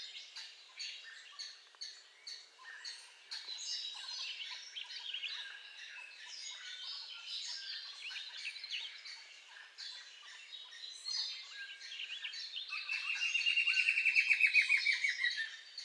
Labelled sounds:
Ivory-billed Woodcreeper (Xiphorhynchus flavigaster)
- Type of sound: song